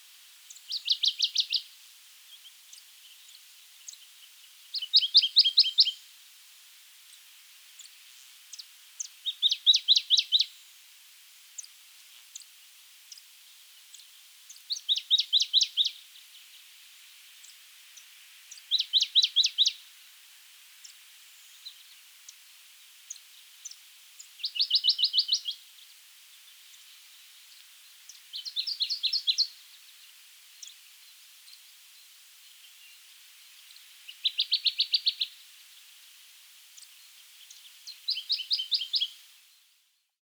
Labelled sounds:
Dusky Warbler (Phylloscopus fuscatus)
- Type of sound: song